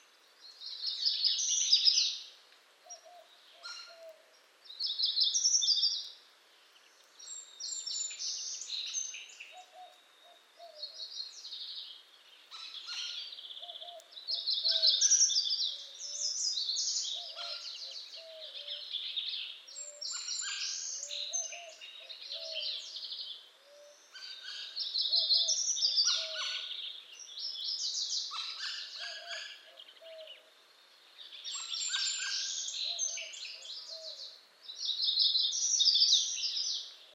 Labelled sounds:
American Yellow Warbler (Setophaga aestiva)
- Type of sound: song